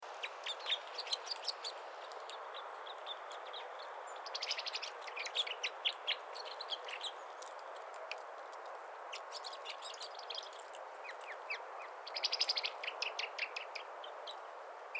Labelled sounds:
Two-barred Crossbill (Loxia leucoptera)
- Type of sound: song
- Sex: male
- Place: Gmina Lipowiec Kościelny, mławski, mazowieckie, Poland
- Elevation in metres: 160
- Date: 2014-02-26 10:30